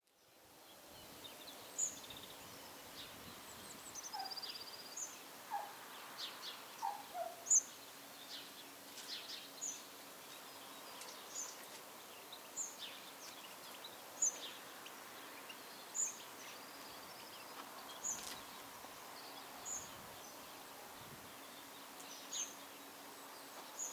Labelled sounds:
Hawfinch (Coccothraustes coccothraustes)
- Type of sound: call
- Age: adult
- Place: Alvega e Concavada (near Concavada), Abrantes, Santarém, Portugal
- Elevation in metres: 100
- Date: 2021-01-26 13:30